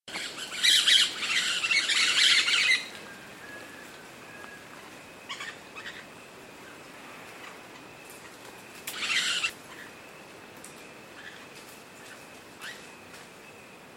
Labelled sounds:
Rose-crowned Parakeet (Pyrrhura rhodocephala)
- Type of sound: call
- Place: La Mucuy, Sierra Nevada NP, Merida, Venezuela
- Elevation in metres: 1700
- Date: 2010-02-15 00:00